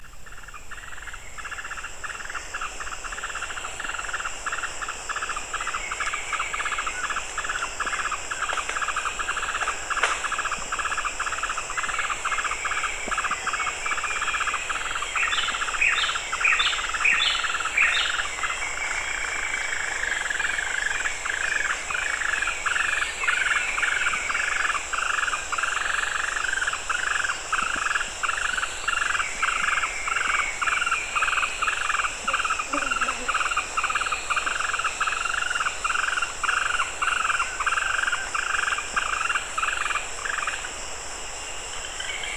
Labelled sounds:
Plain-brown Woodcreeper (Dendrocincla fuliginosa)
- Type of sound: rattle
- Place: Lower Rio Caura area, Bolivar, Venezuela
- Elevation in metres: 50
- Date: 1997-03-24 10:30
- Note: ID certainty 100%. (Archiv. tape 57 side A track 14 seq. A)